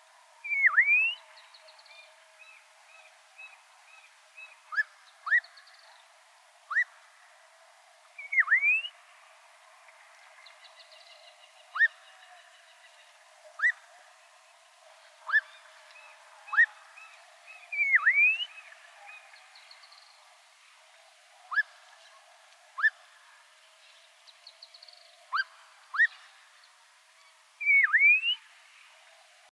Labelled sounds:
Black-crowned Monjita (Neoxolmis coronatus)
- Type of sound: song